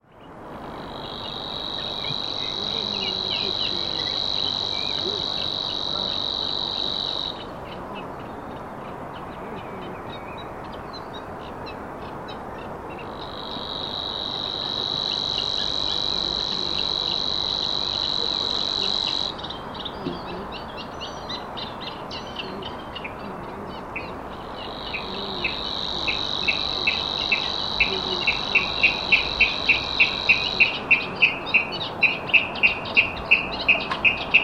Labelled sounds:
Savi's Warbler (Locustella luscinioides)
- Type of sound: song
- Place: Karlstad, Karlstad, Värmlands län, Sweden
- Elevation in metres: 50
- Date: 2019-05-18 22:00